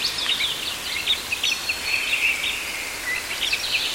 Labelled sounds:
Red Crossbill (Loxia curvirostra)
- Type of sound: flight call
- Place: Tärnan, Stockholms län, Sweden
- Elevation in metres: 50
- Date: 2018-04-28 07:00